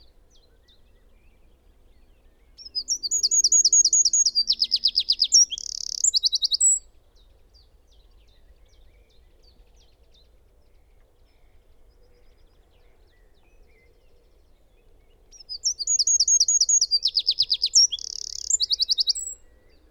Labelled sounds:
Eurasian Wren (Troglodytes troglodytes)
- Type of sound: song